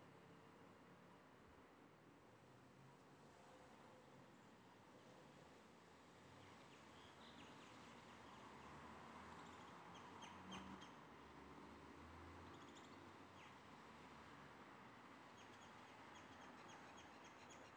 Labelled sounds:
Common Myna (Acridotheres tristis)
- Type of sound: song